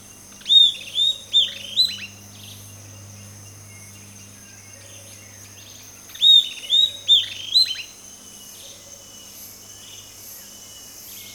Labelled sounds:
Southern Antpipit (Corythopis delalandi)
- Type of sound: song
- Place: Santo Domingo, Iguazú, Misiones, Argentina
- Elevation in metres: 280
- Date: 2022-12-11 09:00